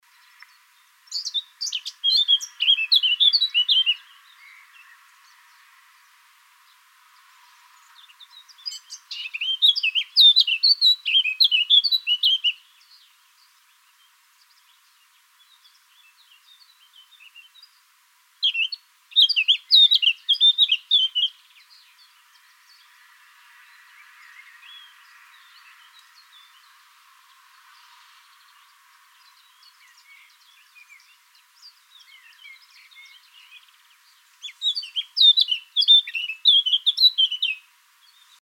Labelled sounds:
Eurasian Blackcap (Sylvia atricapilla)
- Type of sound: song
- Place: Mammendorf, Oberbayern, Bayern, Germany
- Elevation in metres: 550
- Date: 2017-06-10 08:30